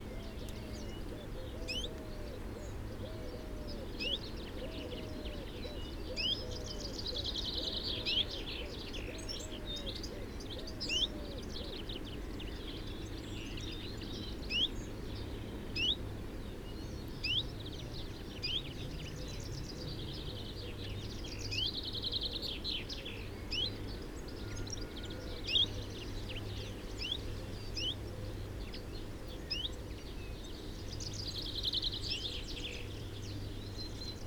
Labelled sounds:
Common Chiffchaff (Phylloscopus collybita)
- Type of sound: call, song
- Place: Ryedale District (near Helperthorpe), North Yorkshire, England, United Kingdom
- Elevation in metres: 80
- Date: 2017-05-28 07:31